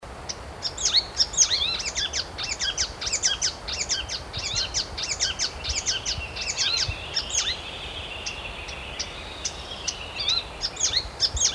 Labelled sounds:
Blue-capped Ifrit (Ifrita kowaldi)
- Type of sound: birds
- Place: Papua New Guinea 7 corners, near Tari Gap, Southern Highlands 2680 song, songs of, Papua New Guinea
- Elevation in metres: 3
- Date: 2006-12-24 17:20